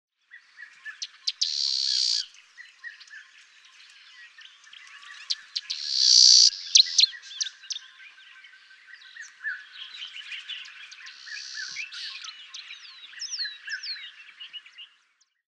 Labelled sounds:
Chirping Cisticola (Cisticola pipiens)
- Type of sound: song
- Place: Road south of Mbala, Northern Province, Zambia
- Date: 2016-09-16 07:00